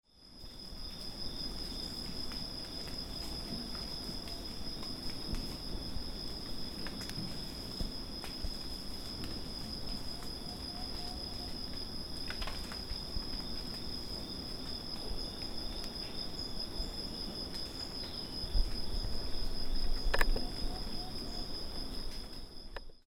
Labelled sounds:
Plain-backed Antpitta (Grallaria haplonota)
- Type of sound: song
- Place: Cóndor Mirador road, El Pangui, Zamora Chinchipe, Ecuador
- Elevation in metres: 1500
- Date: 2019-08-09 17:00